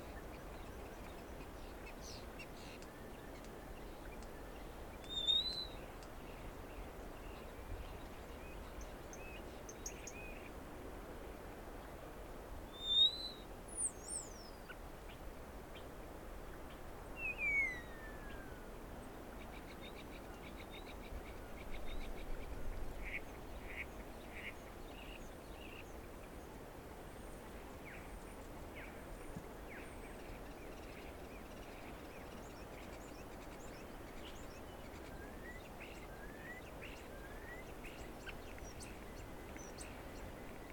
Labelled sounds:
Common Starling (Sturnus vulgaris)